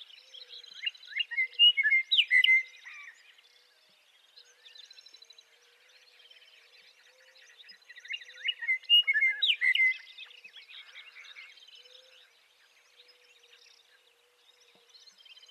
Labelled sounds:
Scott's Oriole (Icterus parisorum)
- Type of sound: dawn song